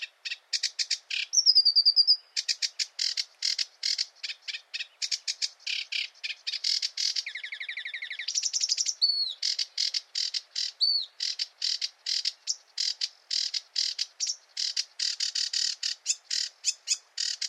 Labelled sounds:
Sedge Warbler (Acrocephalus schoenobaenus)
- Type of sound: song